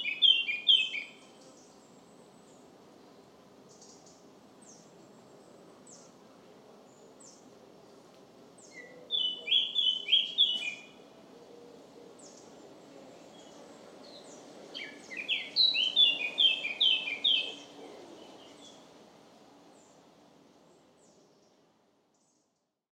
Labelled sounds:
Eurasian Blackcap (Sylvia atricapilla)
- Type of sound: song